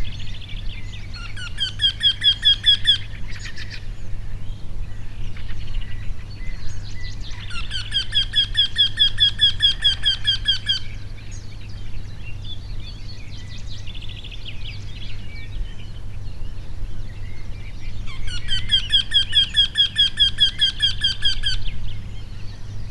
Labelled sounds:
Eurasian Wryneck (Jynx torquilla)
- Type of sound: song